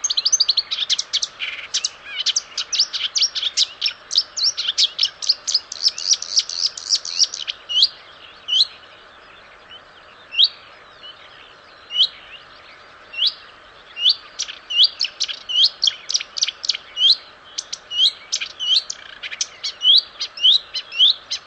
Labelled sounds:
Marsh Warbler (Acrocephalus palustris)
- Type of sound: song